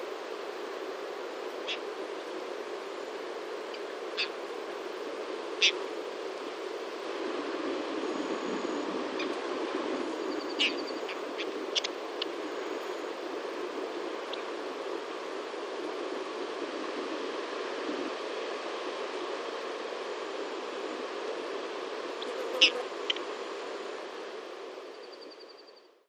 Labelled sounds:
White-tailed Tropicbird (Phaethon lepturus)
- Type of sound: call